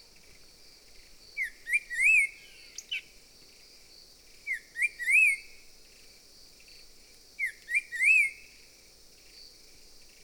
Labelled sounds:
Slate-colored Grosbeak (Saltator grossus)
- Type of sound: song
- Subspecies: grossus
- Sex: male
- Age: adult
- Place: Parauapebas, Pará, Brazil
- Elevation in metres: 320
- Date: 2022-06-25 12:39